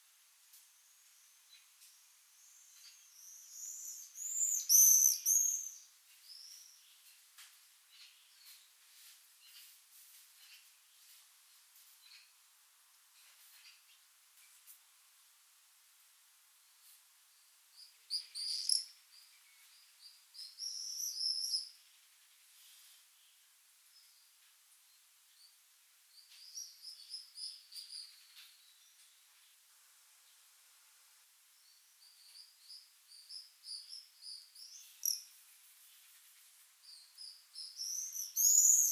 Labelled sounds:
Common Swift (Apus apus)
- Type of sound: song
- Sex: female, male
- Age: juvenile
- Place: Arnhem, Arnhem, Gelderland, Netherlands
- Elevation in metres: 40
- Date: 2016-07-18 07:45
- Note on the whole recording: Loud and Clear Flying low over the gardens in the centre of the city Arnhem